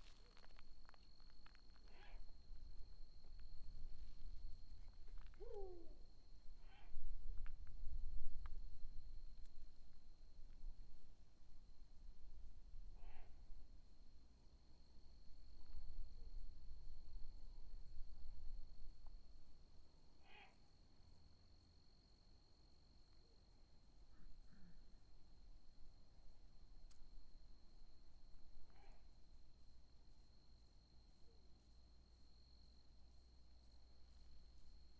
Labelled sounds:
Pharaoh Eagle-Owl (Bubo ascalaphus)